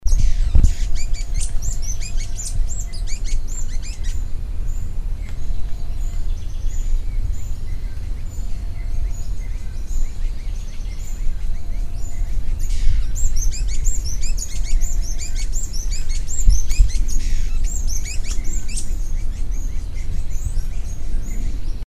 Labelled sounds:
Dusky-throated Hermit (Phaethornis squalidus)
- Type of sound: lekking
- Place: Sítio do Cervo, Miracatú-SP, Brazil
- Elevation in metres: 50
- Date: 2008-08-05 07:30
- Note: Pair in the undergrowth, not seen